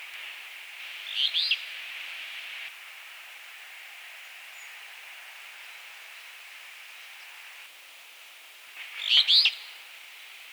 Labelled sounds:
Alder Flycatcher (Empidonax alnorum)
- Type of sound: call